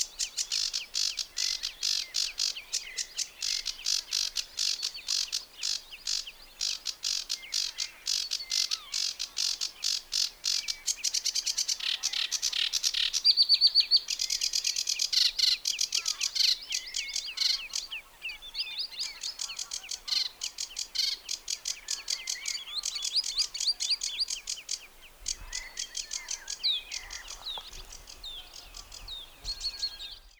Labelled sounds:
Sedge Warbler (Acrocephalus schoenobaenus)
- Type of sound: song